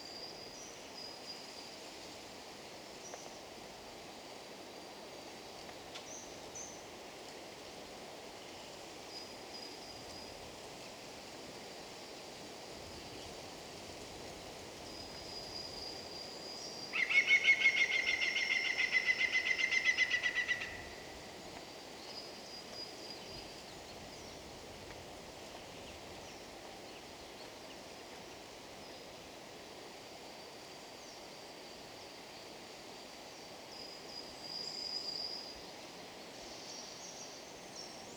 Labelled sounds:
Iberian Green Woodpecker (Picus sharpei)
- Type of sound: song